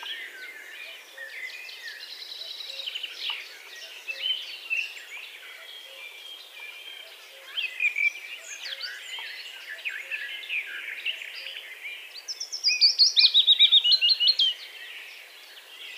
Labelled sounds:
Willow Warbler (Phylloscopus trochilus)
- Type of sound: song